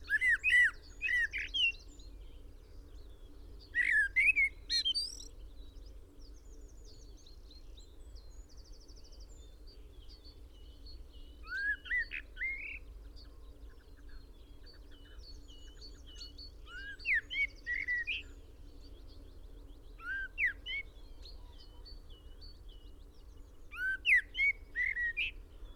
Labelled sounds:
Common Blackbird (Turdus merula)
- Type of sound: song